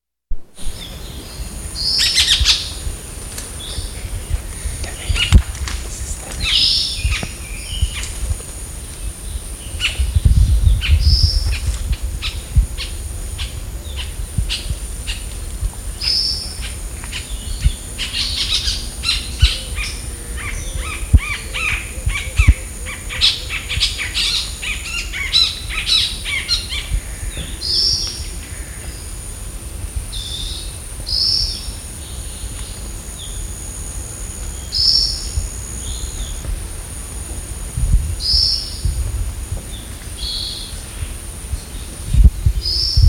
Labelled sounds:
Pohnpei Cicadabird (Edolisoma insperatum)
- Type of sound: call?
- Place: Mangrove swamp, Enipein, Pohnpei, Federated States of Micronesia, Micronesia
- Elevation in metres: 0